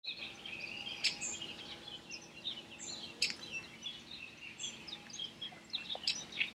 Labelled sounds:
Great Spotted Woodpecker (Dendrocopos major)
- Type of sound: song
- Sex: female
- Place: Locarno, Locarno, Ticino, Switzerland
- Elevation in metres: 200
- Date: 2017-06-03 09:00